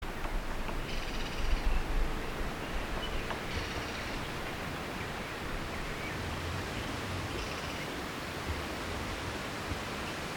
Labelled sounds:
Antillean Piculet (Nesoctites micromegas)
- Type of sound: call
- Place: Puerto Plata, Dominican Republic
- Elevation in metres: 60
- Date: 2015-01-24 15:30